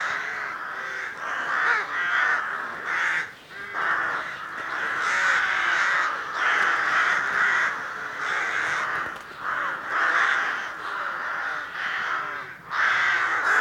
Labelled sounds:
Rook (Corvus frugilegus)
- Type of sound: call
- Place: Redesmouth, Northumberland, England, United Kingdom
- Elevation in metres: 120
- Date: 2006-04-23 06:00
- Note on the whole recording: rookery